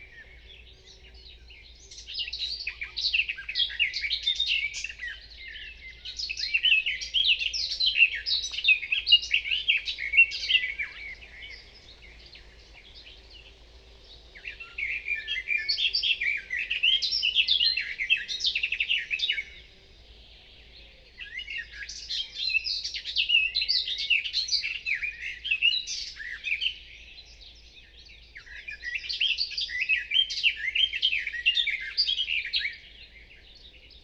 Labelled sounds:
Garden Warbler (Sylvia borin)
- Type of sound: song